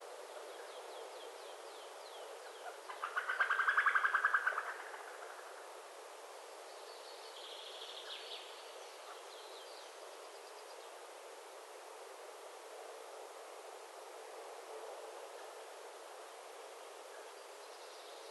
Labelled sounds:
Common Cuckoo (Cuculus canorus)
- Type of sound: "trilling", call
- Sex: female
- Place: Siebentischwald, Augsburg, Bavarian Swabia, Bavaria, Germany
- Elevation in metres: 500
- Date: 2014-05-26 10:00
- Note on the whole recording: "call at oviposition" -- in mixed forest >>> "trilling" is to hear at 0:01 min., 0:47, 4:18, 5:24 ...this chortle trillern is using the female Common Cuckoo by the oviposition, as "fear-sound...similar sparrow hawk", to distract the nestowner. ...after successfull oviposition throw out this femal Common Cuckoo the eggs of the actual nestowner. --normal "trill song of female" Common Cuckoo. is. e.g. here XC255079 --- this is better fitered version of same sound XC179993 ...interressting "the same place 5 days before a song of meet of a pair of Common Cuckoo " ...hear: XC179053